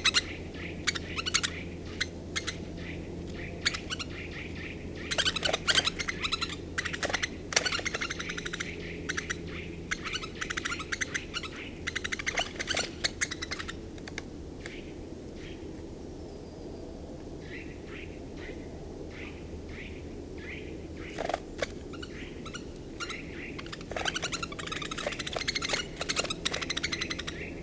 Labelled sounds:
Lesser Spotted Woodpecker (Dryobates minor)